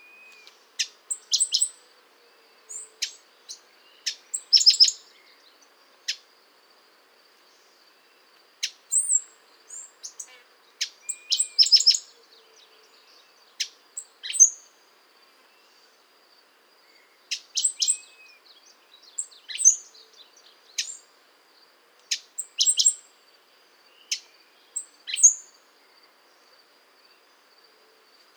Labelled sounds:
Five-striped Sparrow (Amphispizopsis quinquestriata)
- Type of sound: song